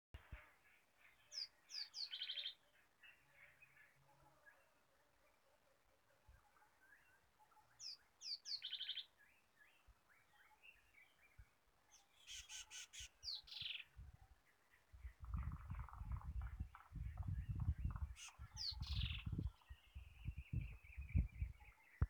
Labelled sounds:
Rattling Cisticola (Cisticola chiniana)
- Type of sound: song
- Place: kwakilusu, oloitoktok, Kenya
- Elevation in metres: 1400
- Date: 2017-11-12 08:43